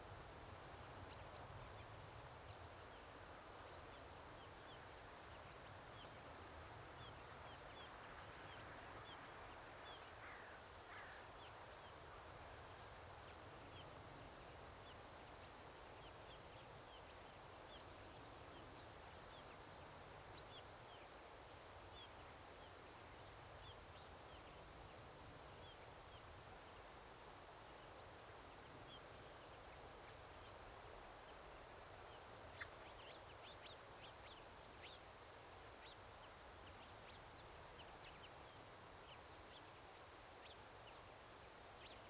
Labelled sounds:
Eurasian Bullfinch (Pyrrhula pyrrhula)
- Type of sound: flight call
- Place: Armorique Natural Regional Park (near Ouessant), Finistère, Bretagne, France
- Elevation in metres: 30
- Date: 2018-10-30 09:00